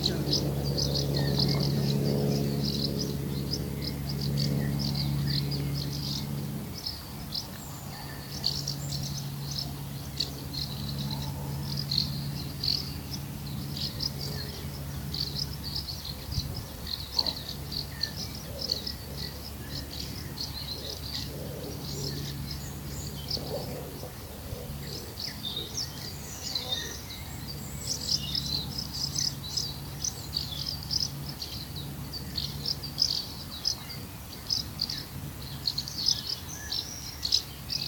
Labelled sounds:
Sand Martin (Riparia riparia)
- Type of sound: call
- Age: adult
- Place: Arrondissement Antwerpen (near Ranst), Antwerpen, Vlaams Gewest, Belgium
- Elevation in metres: 10
- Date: 2019-06-10
- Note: Normalised at -3dB, High pass filter (250Hz) applied Recorded near nesting colony